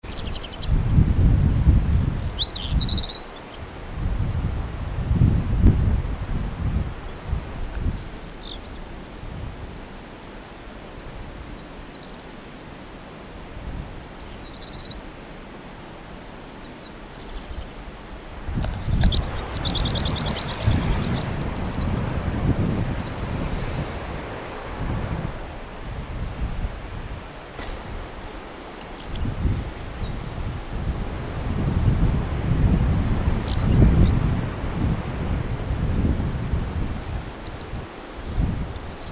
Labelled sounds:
Black Redstart (Phoenicurus ochruros)
- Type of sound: song
- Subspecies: gibraltariensis
- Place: Etang de Soulcem, Auzat, France
- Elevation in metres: 1650
- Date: 2011-05-10
- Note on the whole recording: One male singing from several rocky outcrops along a slope